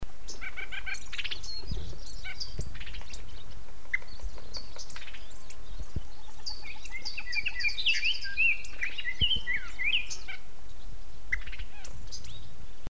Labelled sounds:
White-breasted Nuthatch (Sitta carolinensis)
- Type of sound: call
- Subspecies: lagunae
- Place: Sierra Los Pinos above San Antonio de la Sierra, Baja Sur, Mexico
- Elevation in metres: 1300
- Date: 2007-03-20 07:30
- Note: 23° 36.210’ 109° 55.556’ GPS